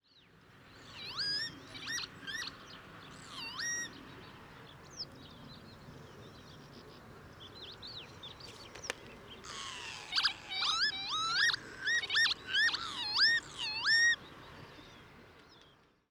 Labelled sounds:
Northern Lapwing (Vanellus vanellus)
- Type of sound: call, flight call
- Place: Vega de Toledo (near Navahermosa), Toledo, Castile-La Mancha, Spain
- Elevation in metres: 750
- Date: 2022-04-14 09:00